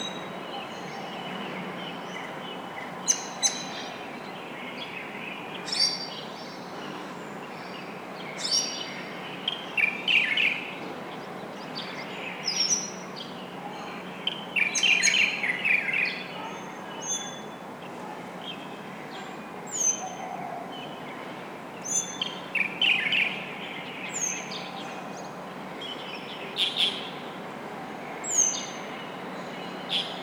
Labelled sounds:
Chinese Blackbird (Turdus mandarinus)